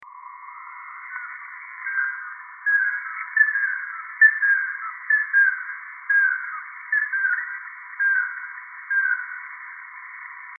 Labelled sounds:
Chestnut-headed Crake (Rufirallus castaneiceps)
- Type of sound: song
- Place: Finca El Danubio, Morelia (Caquetá), Colombia
- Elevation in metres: 400
- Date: 2020-04-20 09:30